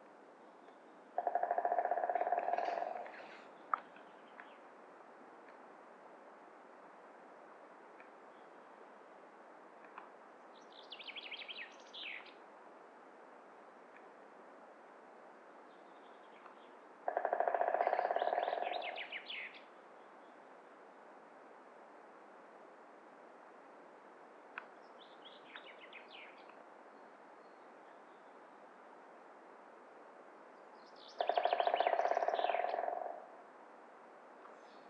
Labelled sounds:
White-backed Woodpecker (Dendrocopos leucotos)
- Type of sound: drumming